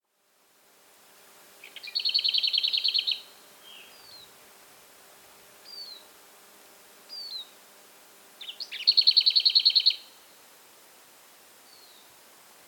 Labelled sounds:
Lesser Whitethroat (Curruca curruca)
- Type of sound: song
- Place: Syrjävaara, Vaala, Kainuu, Finland
- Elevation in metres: 130
- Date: 2020-07-11 09:00